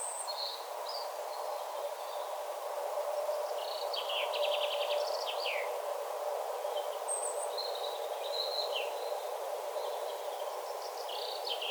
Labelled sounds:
European Robin (Erithacus rubecula)
- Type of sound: song